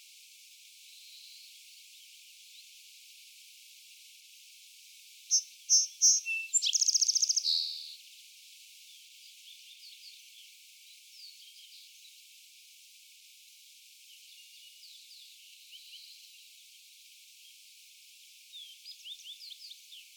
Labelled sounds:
Song Sparrow (Melospiza melodia)
- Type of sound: song